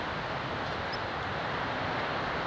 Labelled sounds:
Black Redstart (Phoenicurus ochruros)
- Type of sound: nocturnal flight call
- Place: Cost ar Reun, Ouessant, Finistère, Bretagne, France
- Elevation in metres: 20
- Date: 2019-09-23 01:00